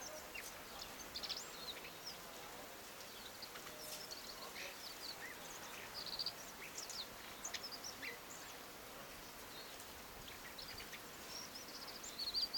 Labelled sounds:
Radde's Accentor (Prunella ocularis)
- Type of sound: song